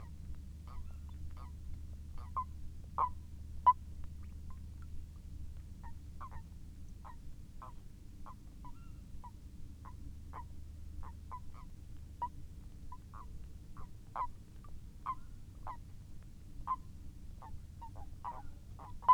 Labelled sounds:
Common Toad (Bufo bufo)
- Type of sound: advertisement call